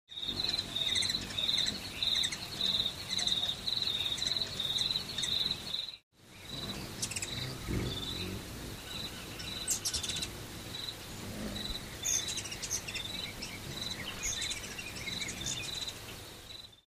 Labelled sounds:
Black-chinned Hummingbird (Archilochus alexandri)
- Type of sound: Foraging calls and chase notes at feeder
- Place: Davis Mountains SP, Jeff Davis Co., TX, United States
- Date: 2010-07-13